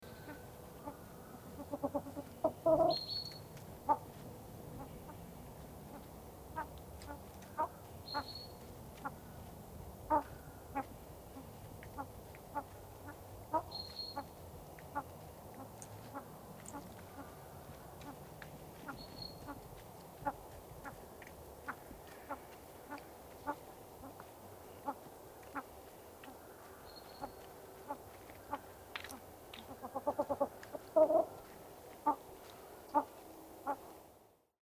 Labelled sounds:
Common Pheasant (Phasianus colchicus)
- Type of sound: call
- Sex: male
- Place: Stange, Hedmark, Norway
- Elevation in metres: 150
- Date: 2017-04-17 13:45